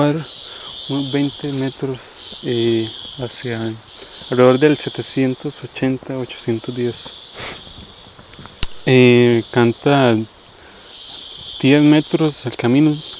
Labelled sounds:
Long-billed Hermit (Phaethornis longirostris)
- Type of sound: song